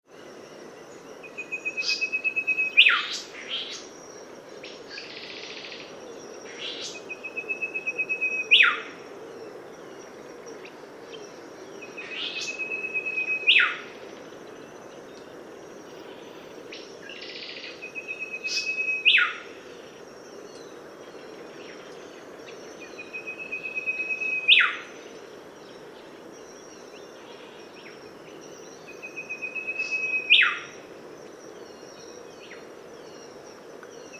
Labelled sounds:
Melanesian Whistler (Pachycephala chlorura)
- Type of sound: song
- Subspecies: littayei
- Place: Ouvea, New Caledonia, France
- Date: 2009-06-30